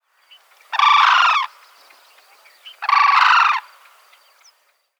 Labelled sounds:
Sarus Crane (Antigone antigone)
- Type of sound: flight call
- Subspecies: antigone
- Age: adult
- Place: Sankod, Ahmedabad, Gujarat, India
- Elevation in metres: 20
- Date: 2020-02-14 08:30